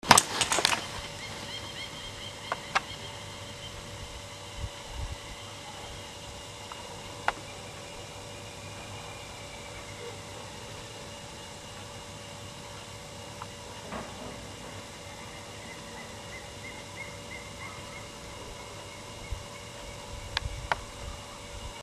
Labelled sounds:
Peruvian Thick-knee (Burhinus superciliaris)
- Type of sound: flight call
- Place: LIma/Santiago de Surco (cerca a Surco pueblo), Peru
- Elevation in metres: 100
- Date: 2007-12-12 03:24
- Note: Siempre se reunen en bandadas a gritar a lo largo de toda la noche